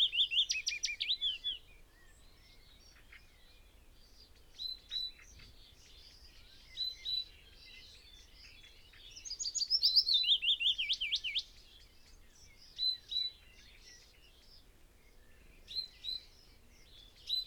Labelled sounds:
Willow Warbler (Phylloscopus trochilus)
- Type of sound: song